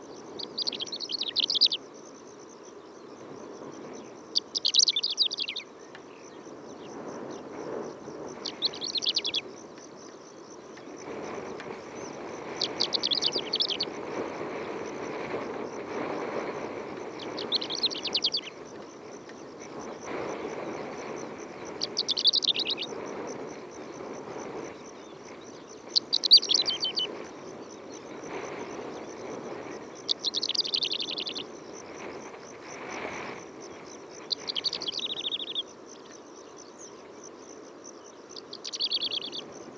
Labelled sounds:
Greater Short-toed Lark (Calandrella brachydactyla)
- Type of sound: song